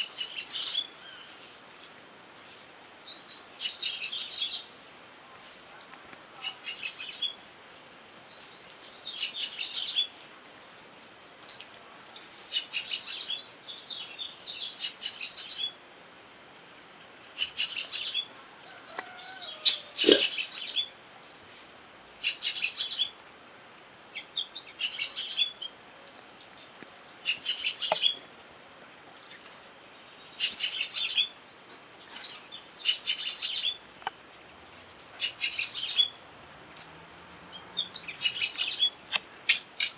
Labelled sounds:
Purple-throated Euphonia (Euphonia chlorotica)
- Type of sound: song